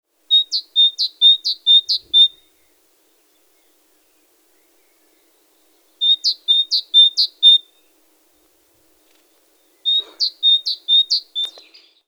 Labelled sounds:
Great Tit (Parus major)
- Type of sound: song
- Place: Råbäck Kinnekulle, Västra Götalands län, Sweden
- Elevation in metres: 110
- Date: 1975-05-18 00:00